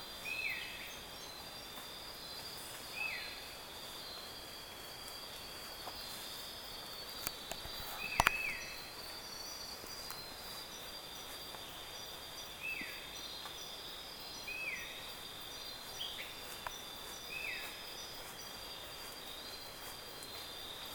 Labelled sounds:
Spotted Wood Kingfisher (Actenoides lindsayi)
- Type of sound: call